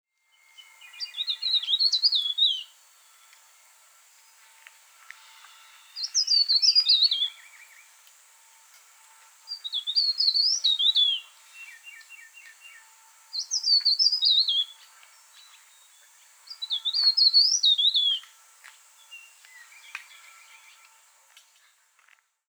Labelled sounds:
Mountain Leaf Warbler (Phylloscopus trivirgatus)
- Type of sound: song
- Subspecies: parvirostris
- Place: Genting Highlands, Bentong, Selangor, Malaysia
- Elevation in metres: 1700
- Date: 2019-03-02 08:00